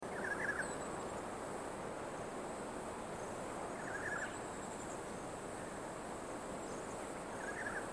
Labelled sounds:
Olive-backed Oriole (Oriolus sagittatus)
- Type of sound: call
- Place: Fingal Head, New South Wales, Australia
- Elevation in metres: 0
- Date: 2016-12-26 15:00
- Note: A bird calling from trees near a beach